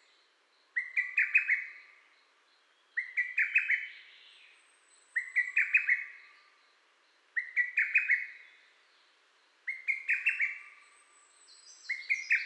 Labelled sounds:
Lesser Cuckoo (Cuculus poliocephalus)
- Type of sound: song